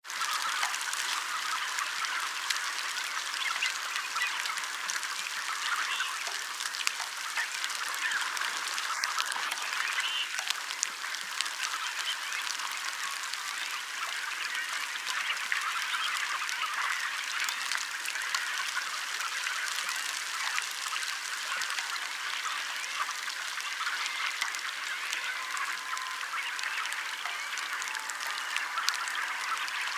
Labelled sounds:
Tufted Duck (Aythya fuligula)
- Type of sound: song
- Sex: male
- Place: Gmina Nieporęt (near Białobrzegi), legionowski, mazowieckie, Poland
- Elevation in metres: 70
- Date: 2015-05-29 16:00